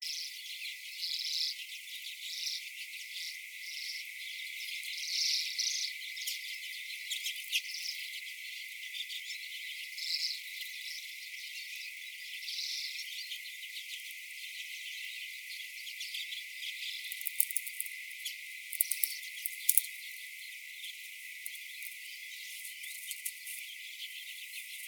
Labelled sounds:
Arctic Redpoll (Acanthis hornemanni)
- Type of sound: call, flight call, song
- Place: Cheboksary, gorod Cheboksary, Chuvash Republic, Russian Federation
- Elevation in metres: 150
- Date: 2014-04-01 09:00